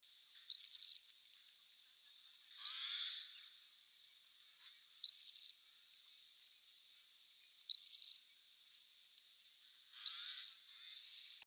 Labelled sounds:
Madagascar Lark (Eremopterix hova)
- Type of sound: song
- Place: Berenty Private Reserve, Madagascar
- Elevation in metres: 40
- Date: 2012-11-06